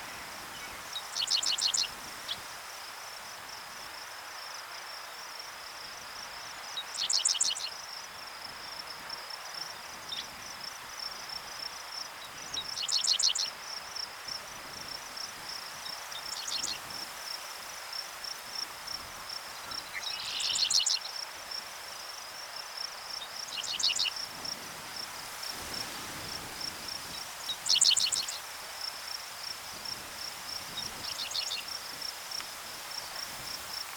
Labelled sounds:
Dickcissel (Spiza americana)
- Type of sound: song